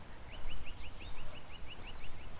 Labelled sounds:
Common Nightingale (Luscinia megarhynchos)
- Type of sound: song
- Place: Baix Camp (near Cambrils), Tarragona, Catalunya, Spain
- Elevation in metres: 0
- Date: 2020-06-07 10:30